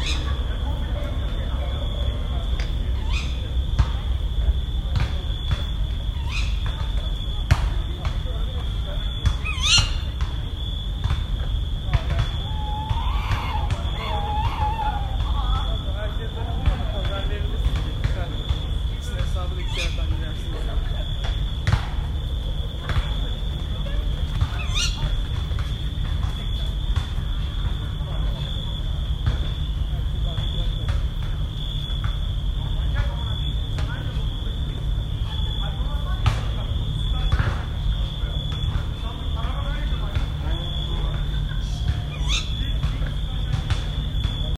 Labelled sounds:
Tawny Owl (Strix aluco)
- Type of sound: call